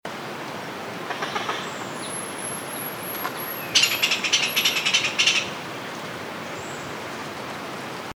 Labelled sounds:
Bay Woodpecker (Blythipicus pyrrhotis)
- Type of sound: song
- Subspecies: pyrrhotis
- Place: Mishmi, rd up to Muyudia c1500-1700m, Arunachal Pradesh, India
- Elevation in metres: 1500
- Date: 2013-04-11 11:08